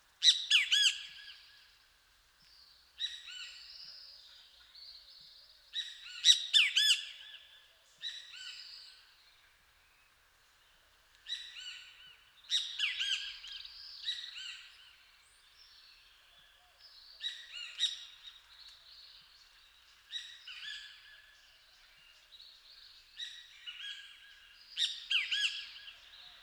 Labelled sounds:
Great Kiskadee (Pitangus sulphuratus)
- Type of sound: call
- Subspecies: derbianus
- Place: MEX, Oax, oaxaca Jardin Botanico, Mexico
- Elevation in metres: 1600
- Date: 2020-12-27 06:30